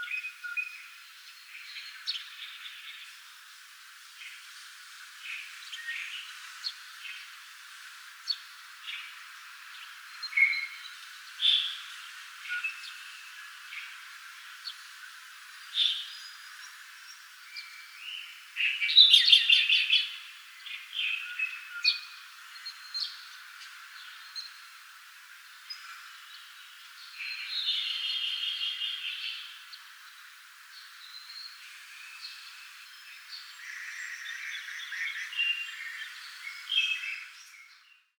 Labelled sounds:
Grey Treepie (Dendrocitta formosae)